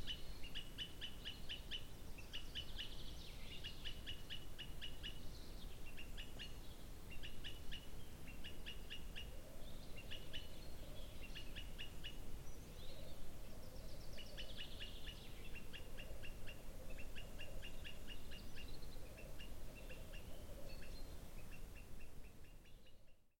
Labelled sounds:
Green Sandpiper (Tringa ochropus)
- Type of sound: song